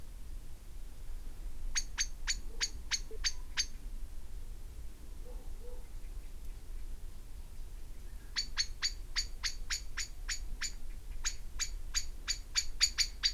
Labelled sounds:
Common Blackbird (Turdus merula)
- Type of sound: alarm call, call
- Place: Ryedale District (near West Lutton), North Yorkshire, England, United Kingdom
- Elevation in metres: 90
- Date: 2013-12-26 07:39